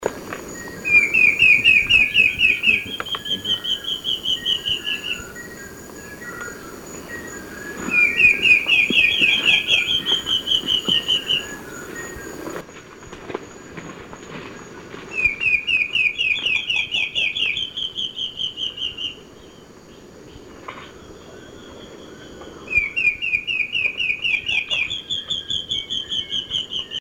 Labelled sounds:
Sooty Antbird (Percnostola fortis)
- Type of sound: song
- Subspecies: fortis
- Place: Napo: 1 km S Puerto Napo, Ecuador
- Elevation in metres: 440
- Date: 1990-11-10